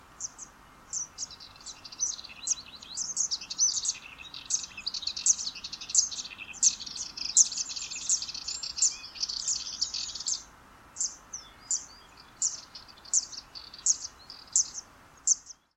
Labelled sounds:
Sardinian Warbler (Curruca melanocephala)
- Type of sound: song
- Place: Sítio de Cabanas, São Vicente, Braga, Braga, Portugal
- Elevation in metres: 150
- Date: 2024-04-19 12:00